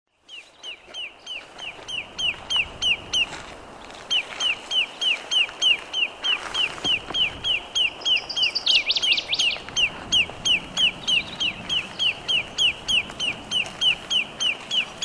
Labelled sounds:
Lesser Yellowlegs (Tringa flavipes)
- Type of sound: song
- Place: Denali, Alaska, United States
- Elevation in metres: 800
- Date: 2008-06-10 10:00